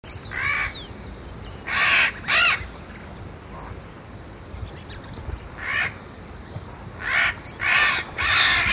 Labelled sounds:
Blue-crowned Parakeet (Thectocercus acuticaudatus)
- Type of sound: call
- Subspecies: neumanni
- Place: Cochabamba: Cochabamba City, Bolivia
- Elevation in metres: 2600
- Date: 1997-10-24 12:00
- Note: A perched flock. Near the city. Ref: NK CLXVIIA 522-525, 538-560